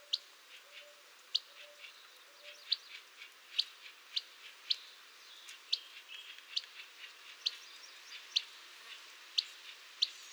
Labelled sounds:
American Grey Flycatcher (Empidonax wrightii)
- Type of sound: call